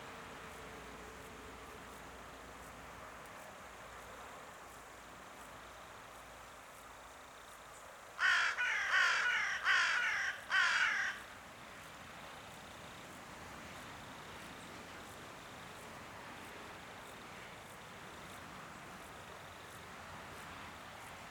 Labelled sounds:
Carrion Crow (Corvus corone)
- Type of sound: call